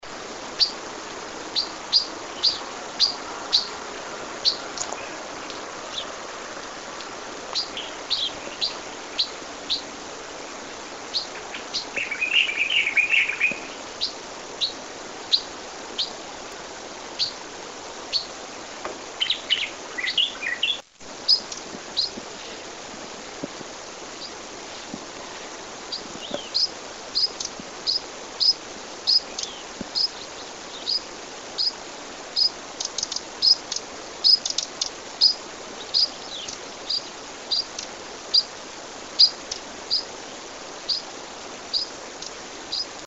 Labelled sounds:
European Pied Flycatcher (Ficedula hypoleuca)
- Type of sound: call
- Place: Paradise Valley, Anti Atlas Mountains, Morocco
- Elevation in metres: 1200
- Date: 2008-09-15
- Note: Agitated call single note then some chuut notes added